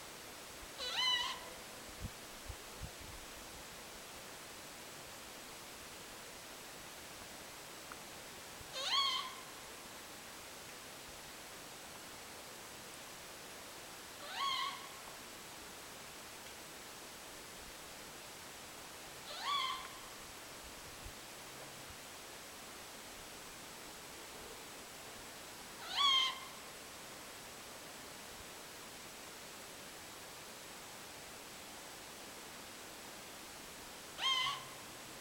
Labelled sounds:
Boreal Owl (Aegolius funereus)
- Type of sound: call